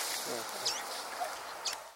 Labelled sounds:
Pallas's Leaf Warbler (Phylloscopus proregulus)
- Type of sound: call
- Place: Kąty Rybackie, nowodworski, pomorskie, Poland
- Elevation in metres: 0
- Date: 2016-11-06 12:00